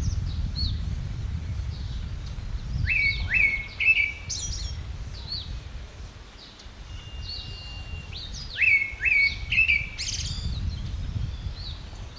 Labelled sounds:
Grey-winged Blackbird (Turdus boulboul)
- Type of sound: song